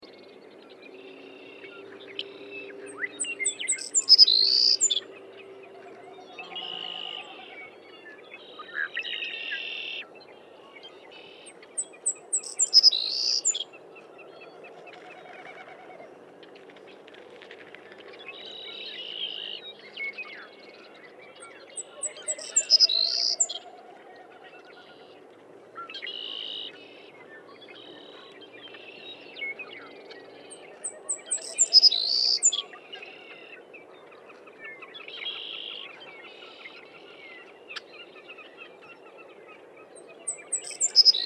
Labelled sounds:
Savannah Sparrow (Passerculus sandwichensis)
- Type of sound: song
- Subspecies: nevadensis
- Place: Sierraville Dearwater Airport (near Sierraville), Sierra County, California, United States
- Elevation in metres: 1500
- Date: 2016-05-14 07:07